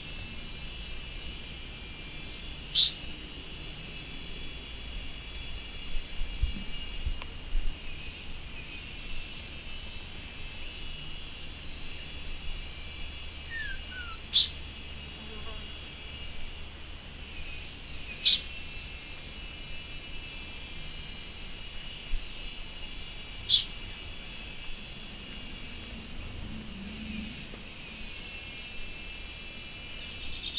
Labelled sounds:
Olivaceous Flatbill (Rhynchocyclus olivaceus)
- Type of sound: call